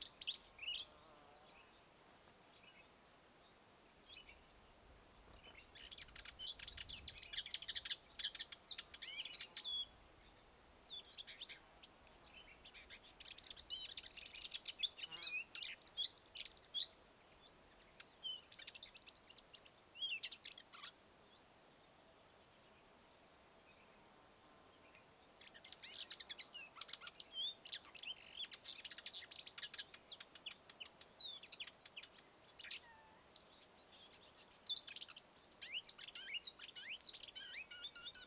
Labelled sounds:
Eastern Subalpine Warbler (Curruca cantillans)
- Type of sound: song